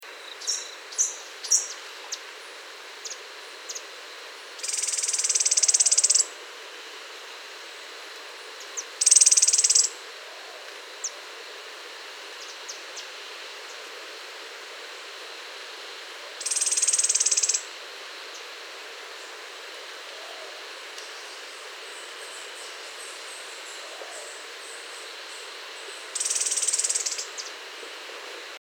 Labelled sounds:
Foothill Stipplethroat (Epinecrophylla spodionota)
- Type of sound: call
- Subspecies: sororia
- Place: Quebrada Mishquiyacu, Moyobamba, San Martin, Peru
- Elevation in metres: 1100
- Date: 2009-12-20 11:00